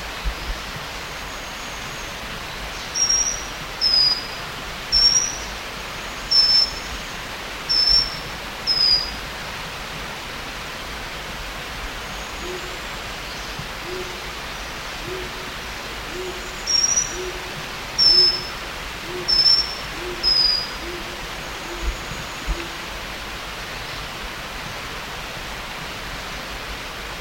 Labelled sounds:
Pygmy Cupwing (Pnoepyga pusilla)
- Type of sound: song